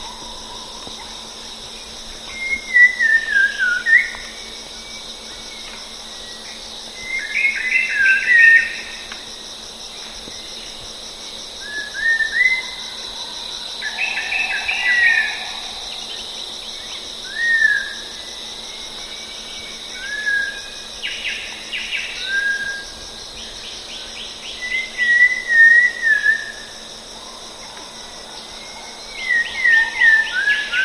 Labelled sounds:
Rufous-tailed Shama (Copsychus pyrropygus)
- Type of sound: song
- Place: Borneo Rainforest Lodge, Danum Valley, Sabah, Borneo, Malaysia
- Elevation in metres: 170
- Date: 2015-11-13 10:00